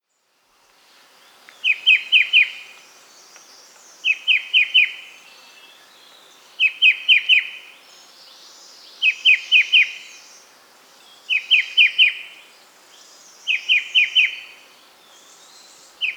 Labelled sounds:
Blyth's Shrike-babbler (Pteruthius aeralatus)
- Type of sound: song
- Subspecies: aeralatus
- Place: Doi Inthanon National Park, Summit, Thailand
- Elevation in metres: 2500
- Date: 2021-03-26 07:49